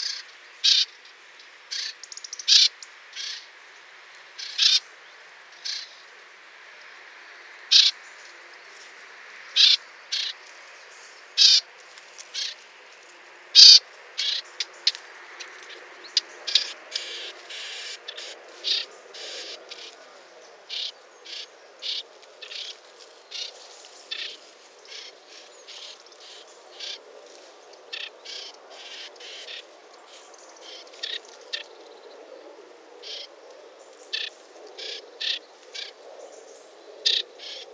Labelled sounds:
Marsh Warbler (Acrocephalus palustris)
- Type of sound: begging call